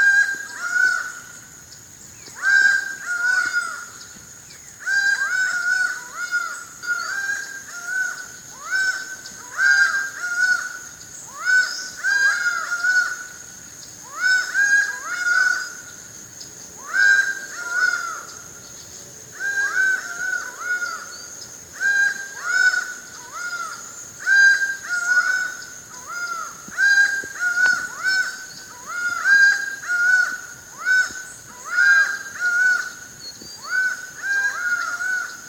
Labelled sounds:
Laughing Falcon (Herpetotheres cachinnans)
- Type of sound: song